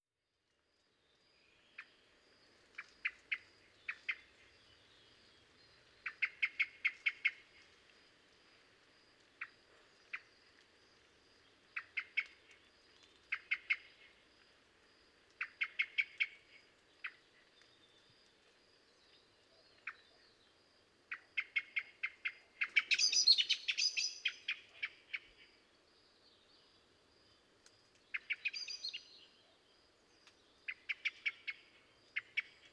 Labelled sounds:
Common Blackbird (Turdus merula)
- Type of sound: alarm call
- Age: adult
- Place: Burgohondo - el Tiemblo - Cebreros (Valle del Alberche y Tierra de Pinares) (near Barraco), Ávila, Castilla y León, Spain
- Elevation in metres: 800
- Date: 2023-05-21 22:00
- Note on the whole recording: Blackbird among the bush and vegetation at sunset